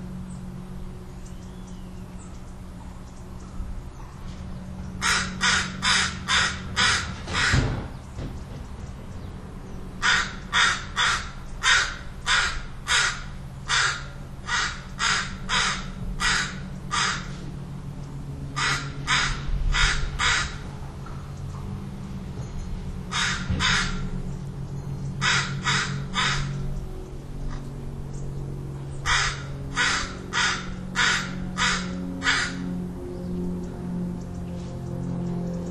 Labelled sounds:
American Crow (Corvus brachyrhynchos)
- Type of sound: call